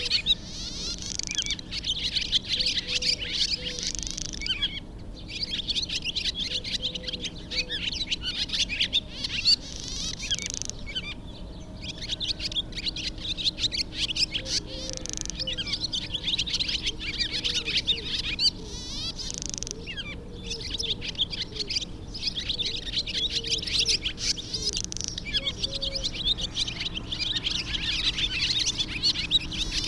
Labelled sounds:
Barn Swallow (Hirundo rustica)
- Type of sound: call, song
- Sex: female, male
- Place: Ryedale District (near Helperthorpe), North Yorkshire, England, United Kingdom
- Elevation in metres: 80
- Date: 2011-08-21 07:22
- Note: Swallow song and calls ... not filtered ... parabolic ... small flock